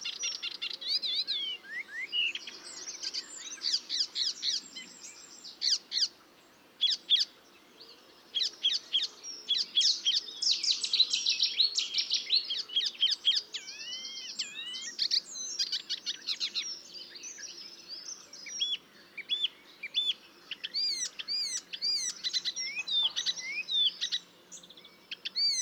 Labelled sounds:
Icterine Warbler (Hippolais icterina)
- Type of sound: song